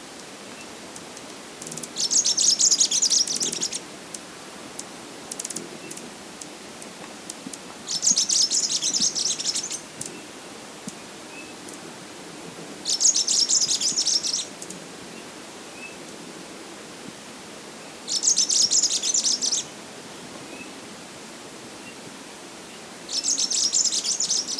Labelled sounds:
Grey-bellied Flowerpiercer (Diglossa carbonaria)
- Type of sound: song